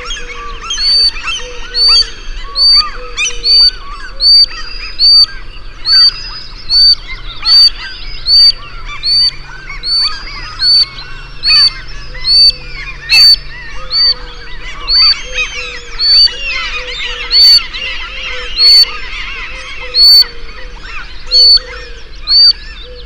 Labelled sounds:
Common Sandpiper (Actitis hypoleucos)